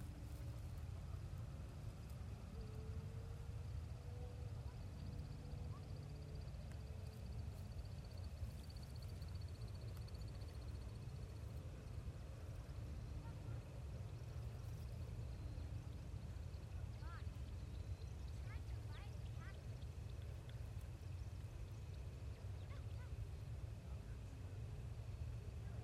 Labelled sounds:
American Woodcock (Scolopax minor)